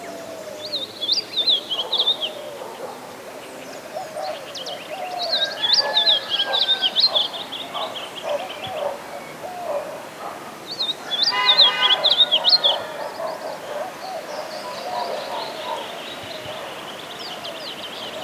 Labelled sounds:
Grey-crowned Yellowthroat (Geothlypis poliocephala)
- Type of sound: call, song
- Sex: female, male
- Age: adult
- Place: San Juan, Santa Bárbara, Heredia, Costa Rica
- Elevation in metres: 1100
- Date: 2024-02-17 06:30